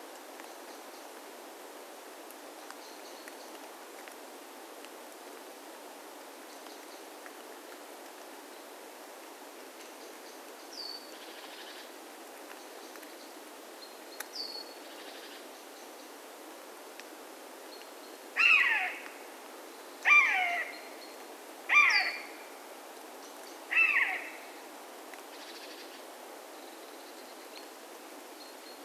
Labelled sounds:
Eurasian Jay (Garrulus glandarius)
- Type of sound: call